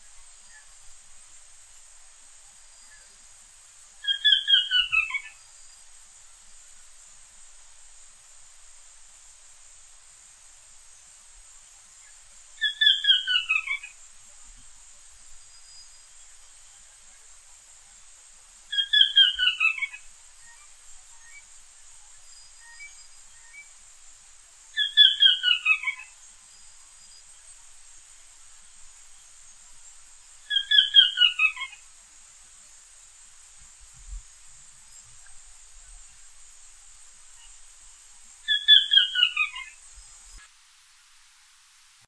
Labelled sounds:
Buff-throated Foliage-gleaner (Automolus ochrolaemus)
- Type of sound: call